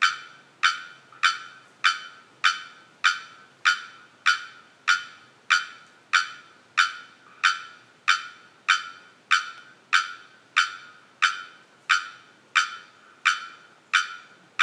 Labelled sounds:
Bearded Bellbird (Procnias averano)
- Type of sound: song